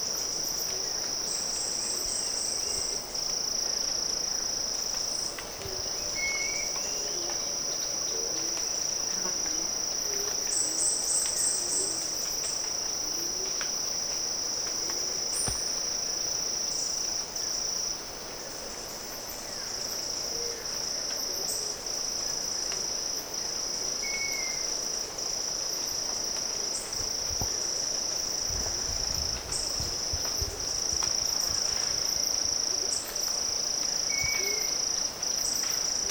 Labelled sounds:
Wattled Broadbill (Sarcophanops steerii)
- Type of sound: call